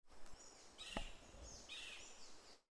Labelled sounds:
Black-cheeked Woodpecker (Melanerpes pucherani)
- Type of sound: call
- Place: Reserva de la Biosfera Río Plátano - Casa de Tabla, Colon, Honduras
- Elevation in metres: 380
- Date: 2015-07-04 11:30